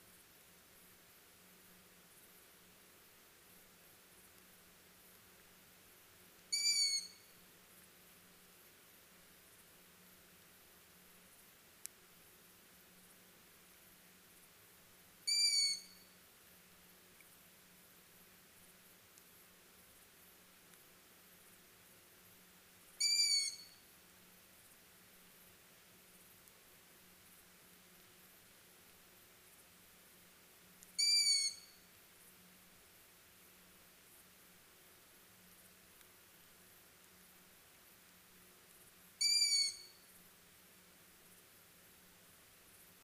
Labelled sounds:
Long-eared Owl (Asio otus)
- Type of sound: call of fledglings